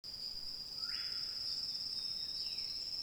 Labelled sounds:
Pale-browed Tinamou (Crypturellus transfasciatus)
- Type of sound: song
- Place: Loja, Ecuador
- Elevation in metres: 480
- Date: 2014-04-17 06:30